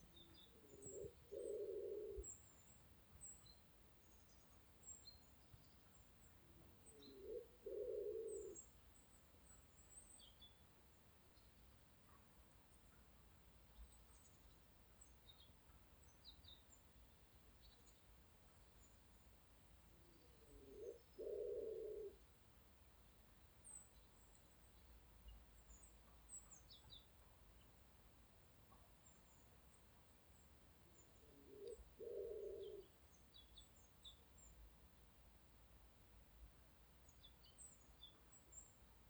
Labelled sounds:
Common Wood Pigeon (Columba palumbus)
- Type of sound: call
- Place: Aftonvägen, Tullinge, Stockholm, Sweden
- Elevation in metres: 50
- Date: 2023-08-29 10:30